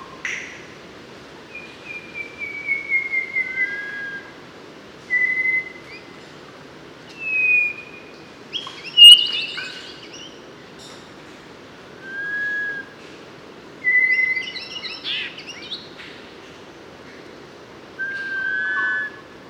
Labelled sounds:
Mangrove Robin (Peneothello pulverulenta)